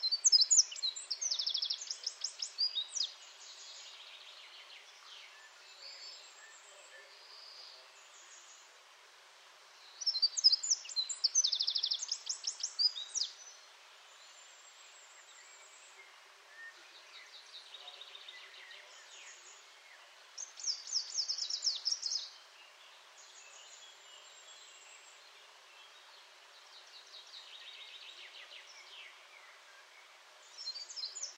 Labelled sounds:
Greenish Warbler (Phylloscopus trochiloides)